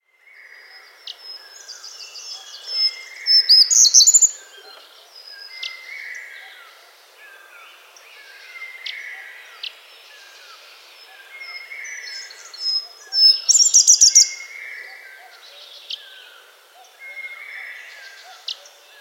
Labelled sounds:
Indian Blue Robin (Larvivora brunnea)
- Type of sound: alarm call, song
- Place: Mount Victoria, Myanmar
- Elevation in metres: 1800
- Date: 2013-04-17 06:30
- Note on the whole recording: Location and Habitat: Driveway of Natmataung National Park HQ (Mile 0). Morning song in the leafless branches half way up a deciduous tree. Behaviour: At 1:25 the alarm call starts concurrently with that of Asian Barred Owlet